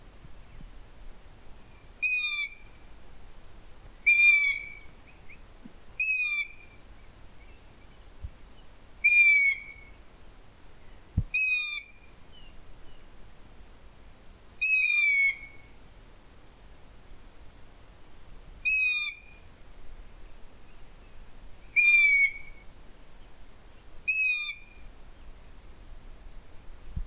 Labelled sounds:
Long-eared Owl (Asio otus)
- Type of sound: begging call
- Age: juvenile
- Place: Klivinge, Uppsala, Uppsala län, Sweden
- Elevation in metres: 30
- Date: 2021-06-18 01:00